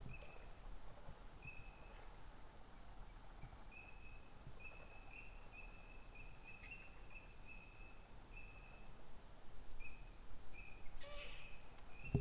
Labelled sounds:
Eurasian Teal (Anas crecca)
- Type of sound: alarm call, call, flight call
- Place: Reserva Natural da Terra Brava e Criação das Lagoas, Praia da Vitória, Azores, Portugal
- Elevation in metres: 650
- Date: 2023-03-03 12:56